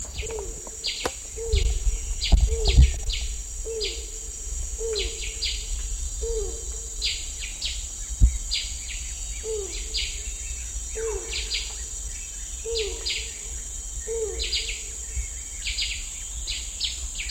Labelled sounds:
Bornean Ground Cuckoo (Carpococcyx radiceus)
- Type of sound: song
- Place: Sungai Wain Protection Forest, East Kalimantan, Borneo, Indonesia
- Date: 2001-12-18
- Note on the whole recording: Previously published on AVoCet as AV4918. Certainty: 100%. ID determined by: not specifically indicated; recordist normally sees birds recorded and indicates if any question. GPS: xeno-canto. Habitat: in primary forest